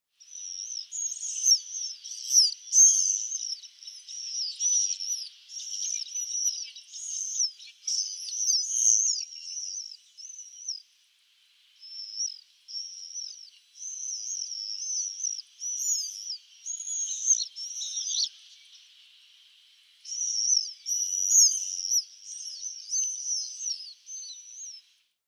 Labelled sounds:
Plain Swift (Apus unicolor)
- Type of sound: call
- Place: Punta de Garajau, Madeira, Portugal
- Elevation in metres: 80
- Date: 2017-06-06 20:30
- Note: Calls of a large group (both Plain Swift and Pallid Swift) gathering at dusk